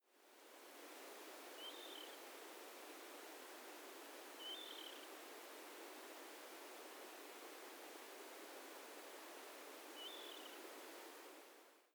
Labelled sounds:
Water Rail (Rallus aquaticus)
- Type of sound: flight call, nocturnal flight call
- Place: Gmina Ustrzyki Dolne (near Brzegi Dolne), bieszczadzki, Województwo podkarpackie, Poland
- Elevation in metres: 440
- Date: 2020-07-23 01:00